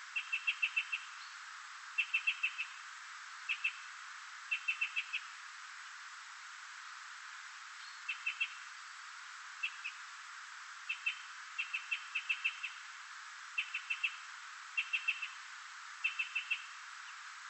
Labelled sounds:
Red Crossbill (Loxia curvirostra)
- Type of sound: call